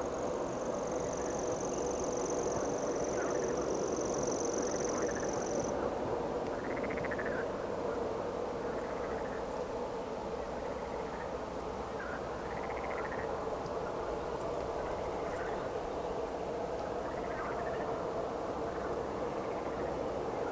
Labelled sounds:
Common Grasshopper Warbler (Locustella naevia)
- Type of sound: song